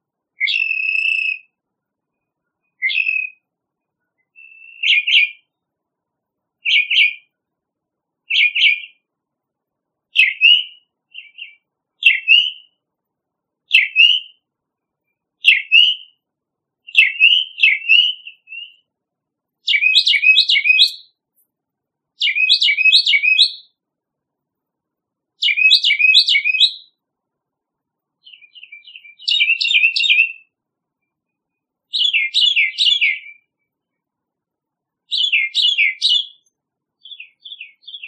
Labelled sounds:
Northern Mockingbird (Mimus polyglottos)
- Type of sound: call